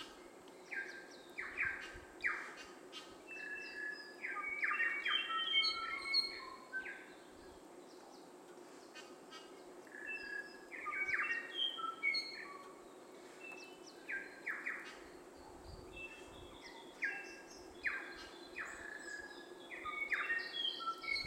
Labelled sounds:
New Zealand Bellbird (Anthornis melanura)
- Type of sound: song